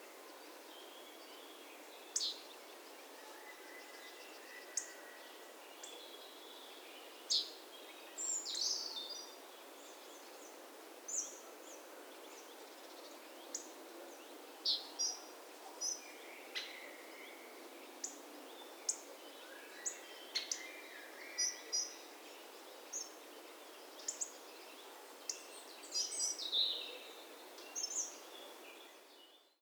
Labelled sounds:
Hawfinch (Coccothraustes coccothraustes)
- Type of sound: song